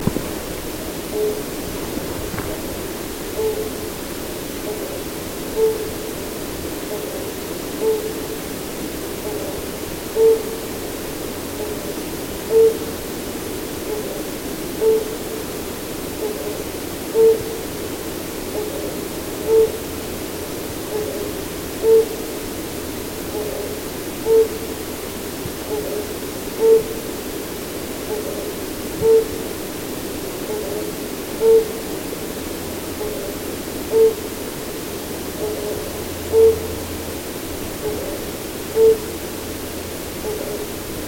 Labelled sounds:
Flammulated Owl (Psiloscops flammeolus)
- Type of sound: call
- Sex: male
- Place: Angeles Crest Highway, Cedar Spring Gate, San Gabriel Mountains, Los Angeles County, California, United States
- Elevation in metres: 2000
- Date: 2017-05-19 21:53
- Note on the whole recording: Natural vocalizations by a male flammulated owl. Recorded in an open forest with Jeffrey Pine, Sugar pine, white fir, and canyon live oak. Equipment: Sony PCM-M10, Sennheiser ME62, and a Telinga 22 inch parabola. Edits to the file: trimmed and normalized to -3 dB